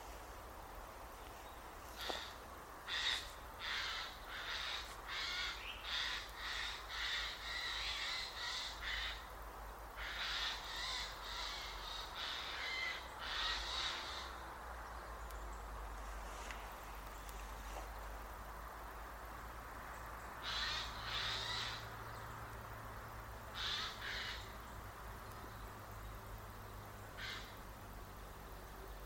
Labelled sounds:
Eurasian Jay (Garrulus glandarius)
- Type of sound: call